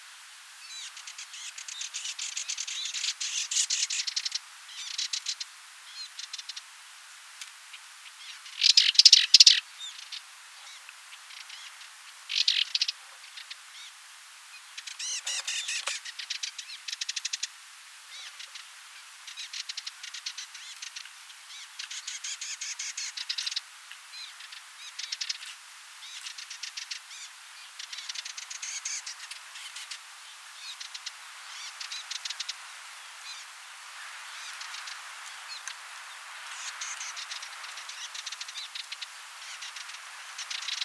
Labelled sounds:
Sardinian Warbler (Curruca melanocephala)
- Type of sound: begging call, call
- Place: Saintes-Maries-de-la-Mer, Bouches-du-Rhône, Provence-Alpes-Côte d'Azur, France
- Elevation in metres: 0
- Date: 2017-05-26 19:00